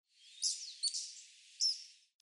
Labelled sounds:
Giant Hummingbird (Patagona gigas)
- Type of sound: call
- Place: Jardín Botánico Nacional, Viña del Mar, Chile
- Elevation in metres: 35
- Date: 2012-08-13 10:13